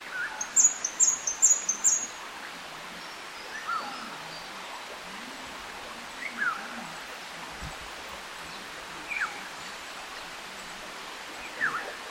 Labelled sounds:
Blue-cheeked Flowerpecker (Dicaeum maugei)
- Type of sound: song
- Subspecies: maugei
- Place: Wetar Island, Indonesia
- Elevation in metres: 190
- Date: 2014-10-11 16:00